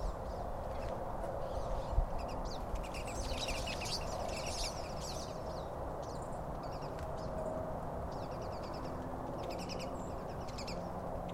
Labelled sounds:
Pine Siskin (Spinus pinus)